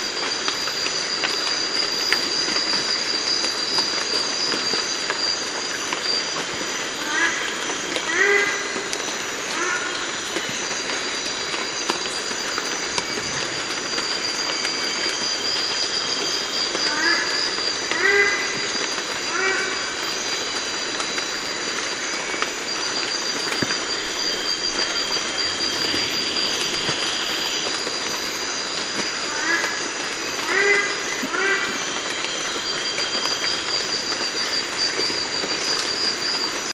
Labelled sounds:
Collared Brushturkey (Talegalla jobiensis)
- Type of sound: call